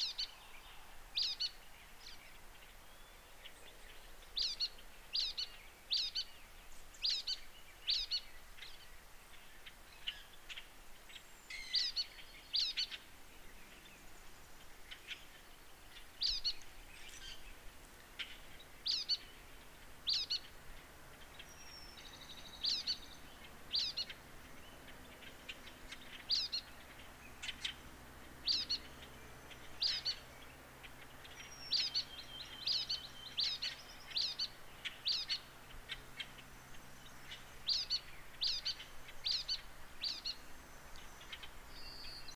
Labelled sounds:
Brown-headed Nuthatch (Sitta pusilla)
- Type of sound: song